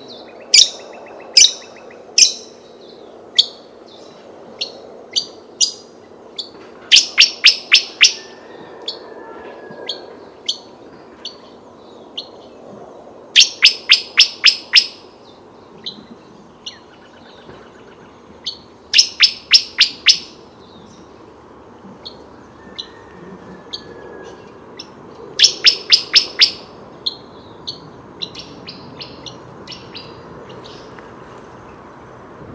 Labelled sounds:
Grey-eared Honeyeater (Lichmera incana)